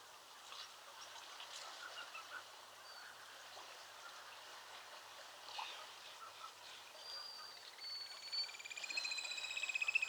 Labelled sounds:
Black Guillemot (Cepphus grylle)